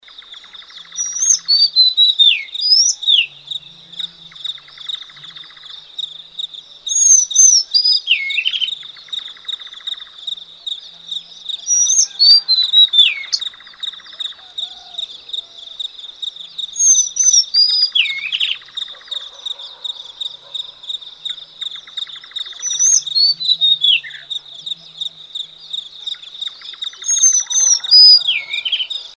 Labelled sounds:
Madagascar Magpie-Robin (Copsychus albospecularis)
- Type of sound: song
- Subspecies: inexspectatus
- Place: Andasibe, Perinet, Toamasina, Madagascar
- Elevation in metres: 950
- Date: 2013-11-04 07:30